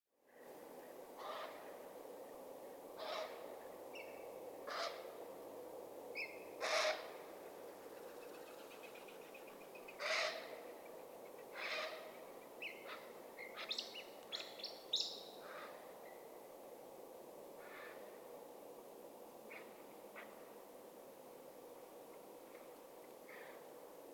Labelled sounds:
Eurasian Woodcock (Scolopax rusticola)
- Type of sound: flight call
- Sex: female, male
- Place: Gmina Stary Brus (near Kołacze), Powiat włodawski, Lubelskie, Poland
- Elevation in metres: 160
- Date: 2021-03-26 06:00
- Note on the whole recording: Probably female in the flight and male in the backround